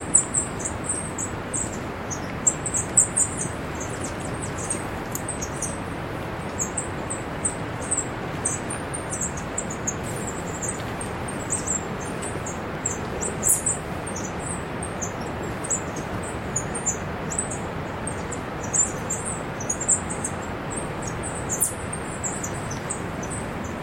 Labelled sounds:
Orange-eared Tanager (Chlorochrysa calliparaea)
- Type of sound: song
- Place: Azulita area Merida, Venezuela
- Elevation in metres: 2500
- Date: 2007-01-16 00:00